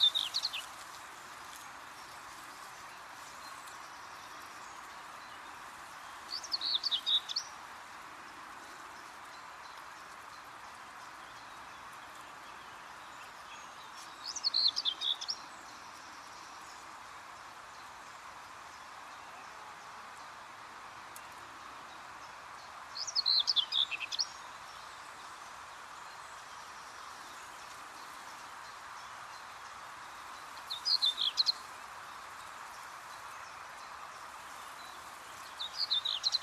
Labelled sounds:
Common Whitethroat (Curruca communis)